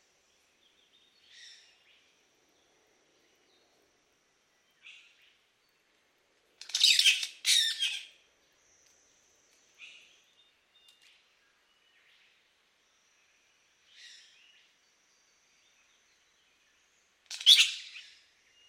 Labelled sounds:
Tooth-billed Bowerbird (Scenopoeetes dentirostris)
- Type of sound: song